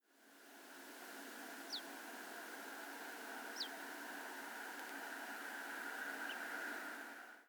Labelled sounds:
Ortolan Bunting (Emberiza hortulana)
- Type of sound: call, flight call
- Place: Tychy Hetmańska (near Tychy), Tychy, śląskie, Poland
- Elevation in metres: 260
- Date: 2019-08-27 00:33
- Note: Nocturnal recording in the city, high pass filter 2000 Hz 6 dB, ZOOM H1